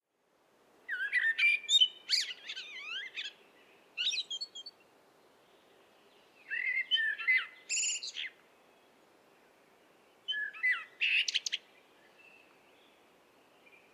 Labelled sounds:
Common Blackbird (Turdus merula)
- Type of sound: song
- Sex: male
- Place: Väänikvere, Tartu, Tartu County, Estonia
- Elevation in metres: 60
- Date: 2022-04-13 07:30